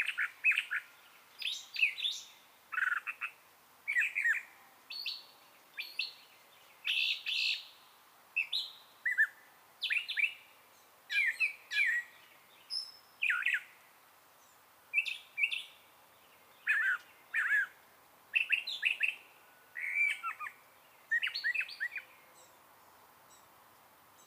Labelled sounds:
Brown Thrasher (Toxostoma rufum)
- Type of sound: song